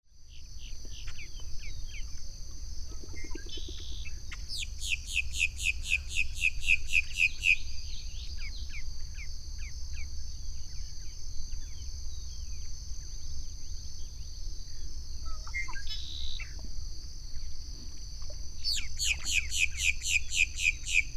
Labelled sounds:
Boat-tailed Grackle (Quiscalus major)
- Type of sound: song
- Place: Ochopee, Collier County, Florida, United States
- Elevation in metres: 0
- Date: 2022-02-26 07:56